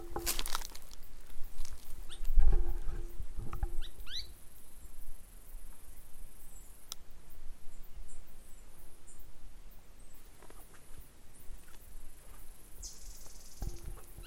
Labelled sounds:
Azara's Spinetail (Synallaxis azarae)
- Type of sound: call
- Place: Angostura, Antioquia, Colombia
- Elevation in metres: 2700
- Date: 2016-04-14 10:00
- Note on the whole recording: One individualwas foraging near ground at forest edge. Recording distance was 5 meters